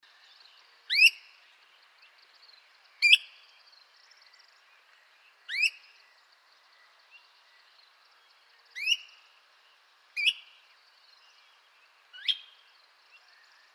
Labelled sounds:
Nutting's Flycatcher (Myiarchus nuttingi)
- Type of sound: dawn song
- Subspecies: inquietus
- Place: Presa Chiculi, Rio Yaqui, Sonora, Mexico
- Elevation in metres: 40
- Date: 2018-05-09 05:10
- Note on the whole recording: second of three recordings of this individual; interval shortened briefly at 0:30; it moved twice, perhaps in response to us, the second time returning to its original spot low in short, leafless TDF on a slope, away from the riparian; seem to be calls by another individual